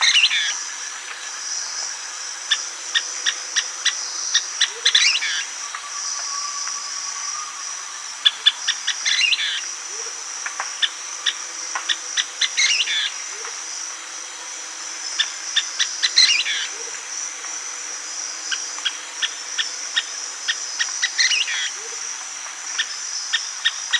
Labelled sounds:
Grey-capped Flycatcher (Myiozetetes granadensis)